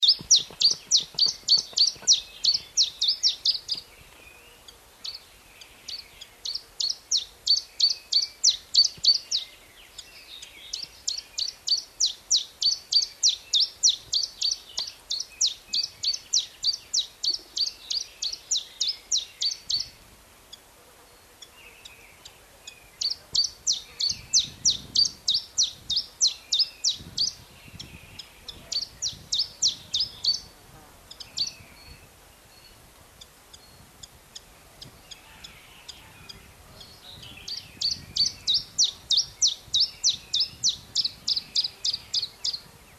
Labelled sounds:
Common Chiffchaff (Phylloscopus collybita)
- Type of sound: song
- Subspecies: menzbieri
- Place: Parvar, Mahdishahr, Mazandaran Province, Iran
- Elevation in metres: 1900
- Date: 2019-05-02 09:00